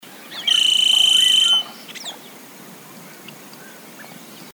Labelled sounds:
Scarlet-headed Blackbird (Amblyramphus holosericeus)
- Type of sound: call
- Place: 5 km south of Quinta, RS, Brazil
- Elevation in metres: 5
- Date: 2008-08-01 09:36
- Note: One of a pair, in an area of low trees and bushes surrounded by wet pastures